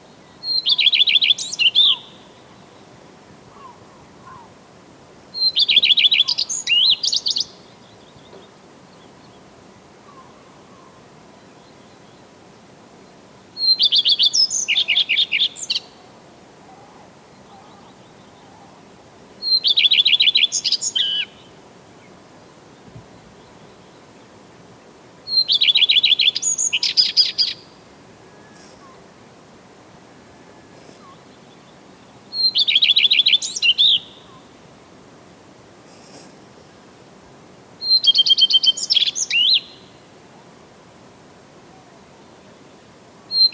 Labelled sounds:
Common Redstart (Phoenicurus phoenicurus)
- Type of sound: song
- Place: Kuressaare, Saaremaa Parish, Saare maakond, Estonia
- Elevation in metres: 10
- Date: 2020-05-25 03:26
- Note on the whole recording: Somewhere up in the trees. Similar can be heard in various places all over the city also in daytime. This one was about 1,5 hours before sunrise